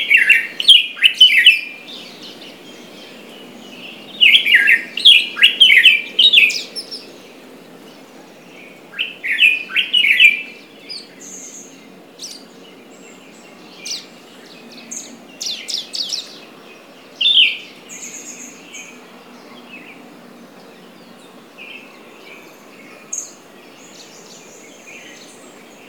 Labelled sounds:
Mauritius Grey White-eye (Zosterops mauritianus)
- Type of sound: call